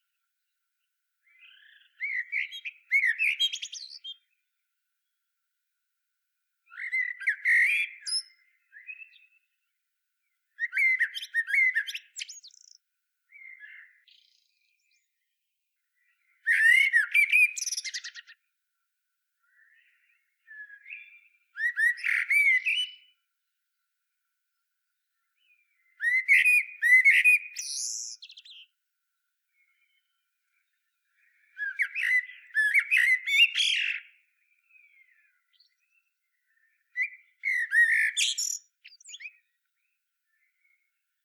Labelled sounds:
Common Blackbird (Turdus merula)
- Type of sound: song